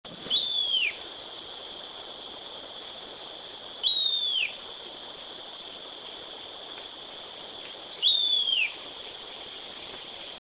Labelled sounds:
Flame-crested Manakin (Heterocercus linteatus)
- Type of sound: call
- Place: Upper Juruena river (left margin), state of Mato Grosso, Brazil
- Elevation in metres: 300
- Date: 2006-09-20